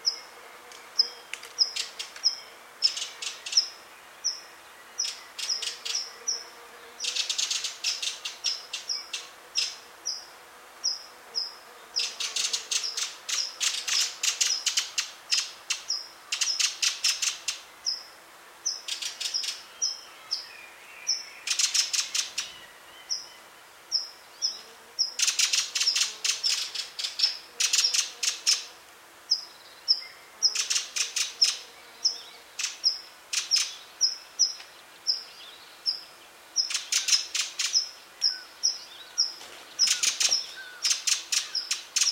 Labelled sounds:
Tree Pipit (Anthus trivialis)